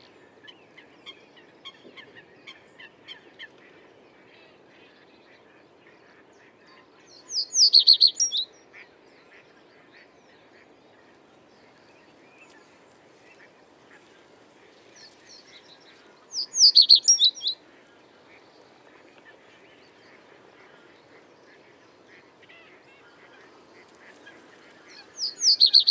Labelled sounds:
Common Reed Bunting (Emberiza schoeniclus)
- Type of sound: song